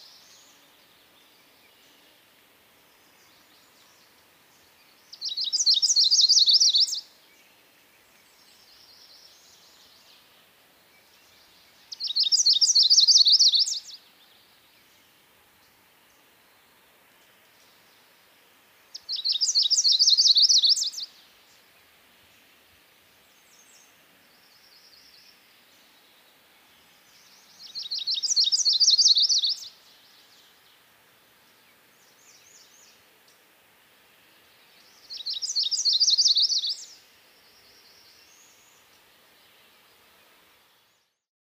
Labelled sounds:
Chestnut-sided Warbler (Setophaga pensylvanica)
- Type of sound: song